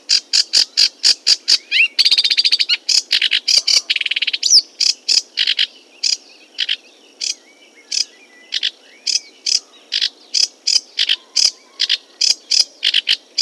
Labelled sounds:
Sedge Warbler (Acrocephalus schoenobaenus)
- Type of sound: song